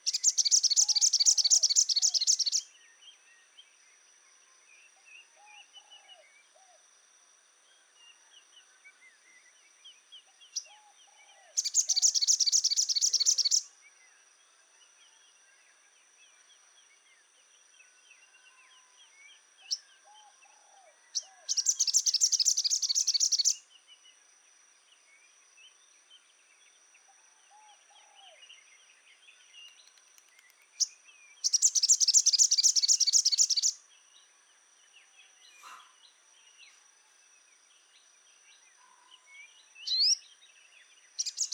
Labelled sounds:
Olive-backed Sunbird (Cinnyris jugularis)
- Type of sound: song